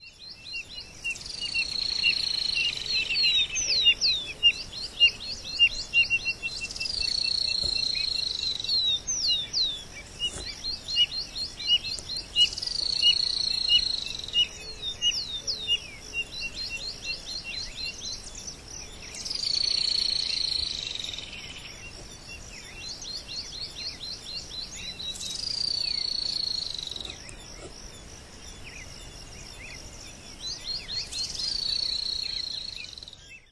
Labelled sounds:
Spotted Nothura (Nothura maculosa)
- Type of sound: song
- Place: Departamento de Salto, Uruguay
- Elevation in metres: 80
- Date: 2017-10-05 05:30